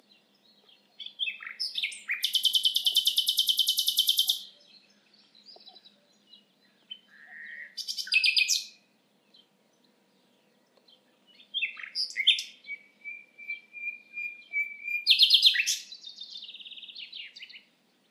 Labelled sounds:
Common Nightingale (Luscinia megarhynchos)
- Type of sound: song
- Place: Oder-Spree (near Storkow (Mark)), Brandenburg, Germany
- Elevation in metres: 40
- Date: 2020-05-21 06:03